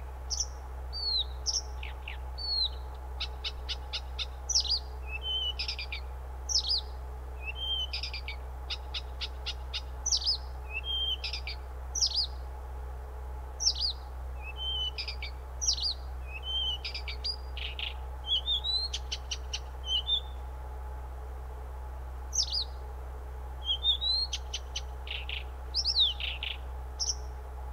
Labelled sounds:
Blyth's Reed Warbler (Acrocephalus dumetorum)